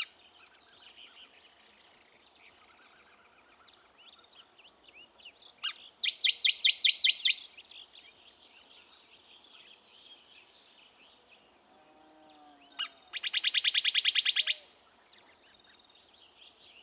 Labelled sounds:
Canyon Towhee (Melozone fusca)
- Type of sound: song